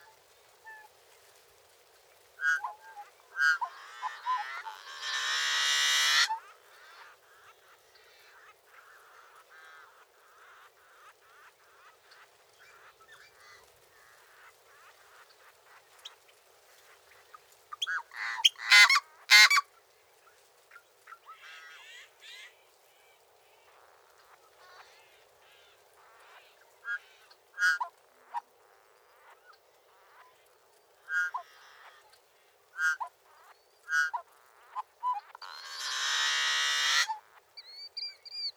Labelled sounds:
Yellow-headed Blackbird (Xanthocephalus xanthocephalus)
- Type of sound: song